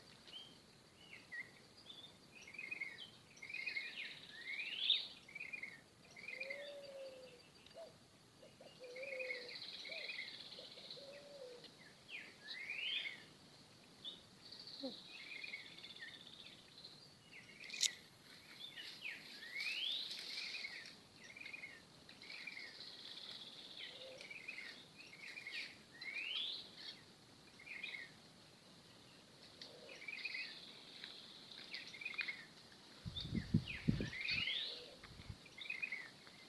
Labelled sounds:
White-bellied Wren (Uropsila leucogastra)